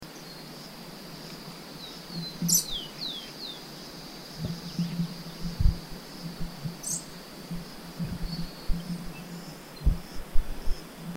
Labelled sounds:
Cattle Tyrant (Machetornis rixosa)
- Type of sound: call, song
- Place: São Miguel Arcanjo, São Paulo, Brazil
- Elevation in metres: 800
- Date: 2011-12-23 16:00